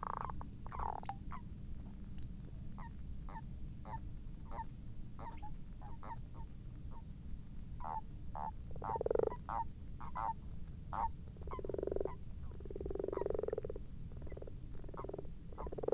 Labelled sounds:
Common Toad (Bufo bufo)
- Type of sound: advertisement call